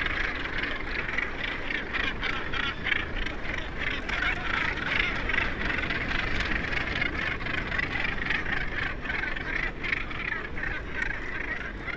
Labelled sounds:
Northern Gannet (Morus bassanus)